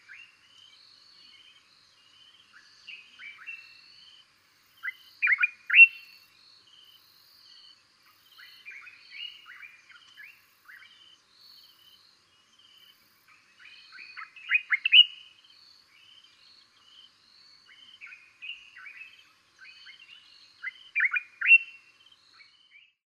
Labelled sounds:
Dark-capped Bulbul (Pycnonotus tricolor)
- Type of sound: song